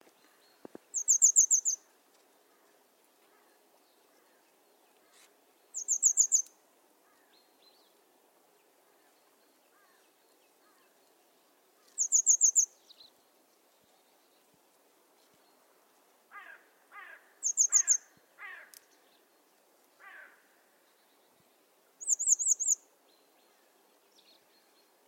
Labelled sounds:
Grey Wagtail (Motacilla cinerea)
- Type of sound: song
- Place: Radelfingen, Aarberg, Bern, Switzerland
- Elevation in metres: 460
- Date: 2018-03-23 11:00